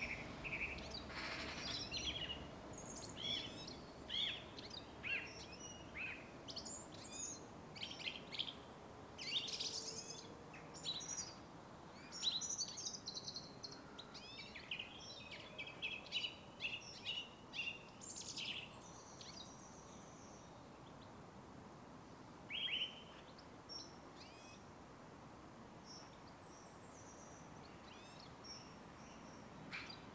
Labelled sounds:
Song Thrush (Turdus philomelos)